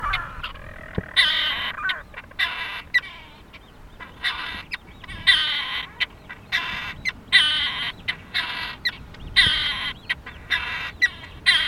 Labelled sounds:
European Storm Petrel (Hydrobates pelagicus)
- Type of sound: call, song
- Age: adult, juvenile
- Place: Arrondissement de Brest (near Le Conquet), Finistere, Brittany, France
- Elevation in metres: 0
- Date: 2022-08-04 04:58